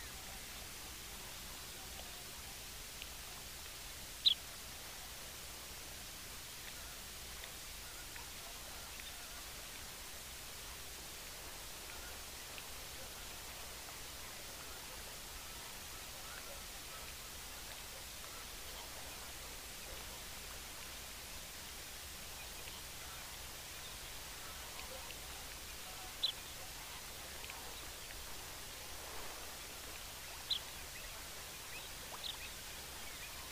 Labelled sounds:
Curlew Sandpiper (Calidris ferruginea)
- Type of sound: call